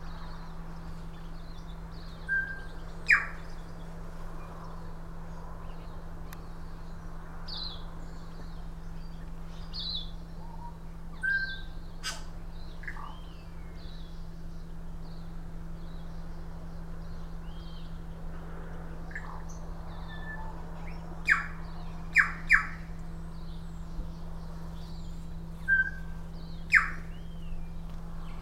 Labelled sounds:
New Zealand Bellbird (Anthornis melanura)
- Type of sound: song